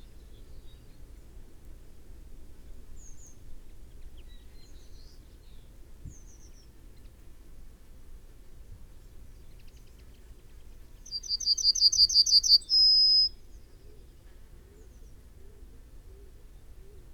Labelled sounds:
Yellowhammer (Emberiza citrinella)
- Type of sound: song